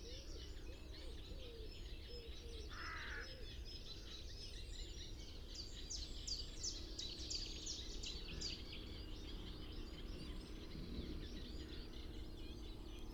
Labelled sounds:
Cetti's Warbler (Cettia cetti)
- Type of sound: song